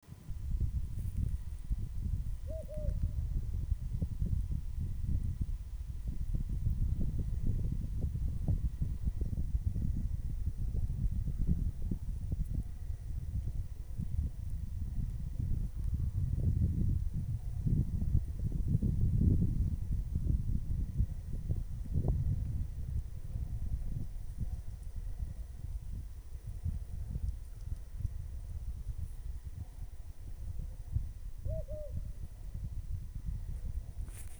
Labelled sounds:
Himalayan Owl (Strix nivicolum)
- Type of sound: call
- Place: Bao Shan Shi, Yun Nan Sheng, China
- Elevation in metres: 1600
- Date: 2023-01-26 21:39